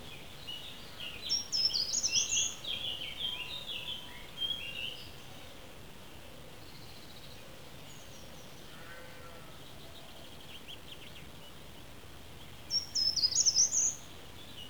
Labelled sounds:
Short-toed Treecreeper (Certhia brachydactyla)
- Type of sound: song
- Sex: male
- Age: adult
- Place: Chorges, Hautes-Alpes, Provence-Alpes-Côte d'Azur, France
- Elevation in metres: 1000
- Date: 2020-06-05 07:30